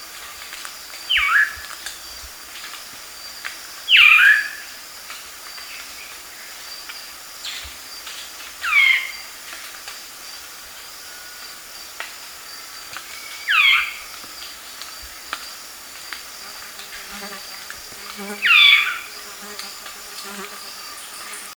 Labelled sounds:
Veery (Catharus fuscescens)
- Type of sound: canto